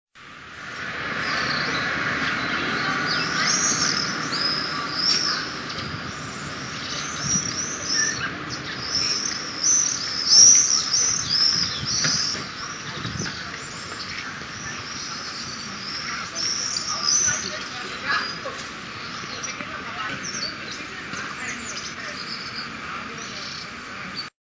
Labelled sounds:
Common Swift (Apus apus)
- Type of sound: song
- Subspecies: apus
- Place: Marburg, Hesse, Germany
- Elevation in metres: 180
- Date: 2004-07-17